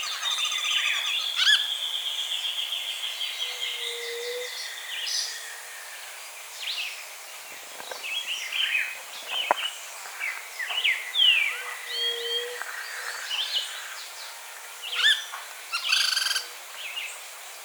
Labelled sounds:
Apical Flycatcher (Myiarchus apicalis)
- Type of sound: call